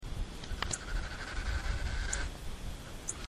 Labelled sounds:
South American Snipe (Gallinago paraguaiae)
- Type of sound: Flight display
- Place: Trilha do Talha-Mar, PARNA Lagoa do Peixe, Tavares, Rio Grande do Sul, Brazil
- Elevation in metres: 0
- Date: 2011-09-21 15:00
- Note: In wet coastal grassland near dunes